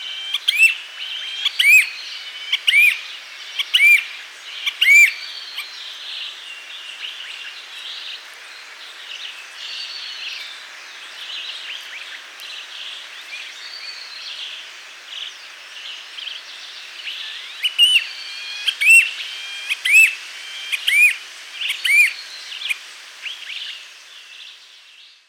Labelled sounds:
White-throated Woodcreeper (Xiphocolaptes albicollis)
- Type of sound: song